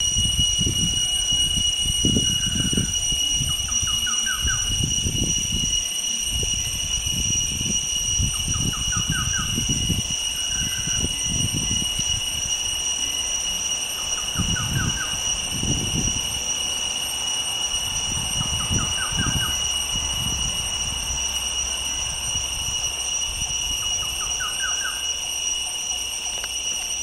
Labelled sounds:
Orange-breasted Trogon (Harpactes oreskios)
- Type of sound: call
- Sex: male
- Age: adult
- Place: Perlis State Park, Perlis, Malaysia
- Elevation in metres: 440
- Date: 2022-01-16 17:00